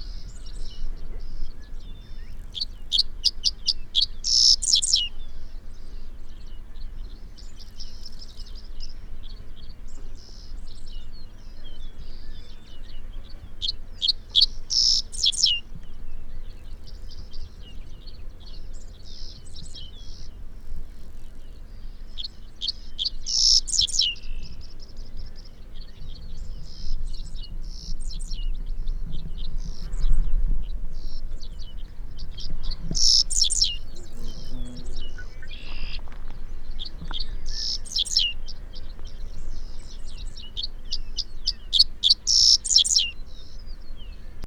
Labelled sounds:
Dickcissel (Spiza americana)
- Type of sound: song